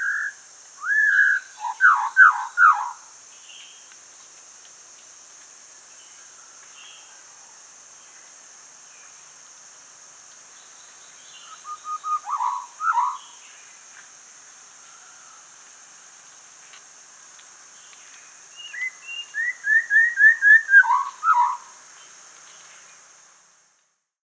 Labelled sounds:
Andaman Shama (Copsychus albiventris)
- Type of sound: song